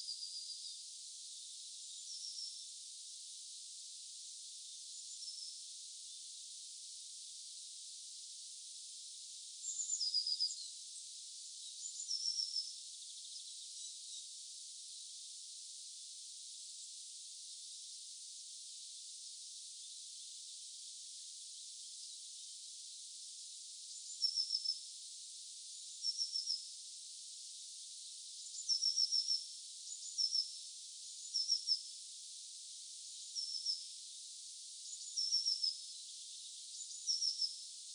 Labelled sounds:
Eurasian Blue Tit (Cyanistes caeruleus)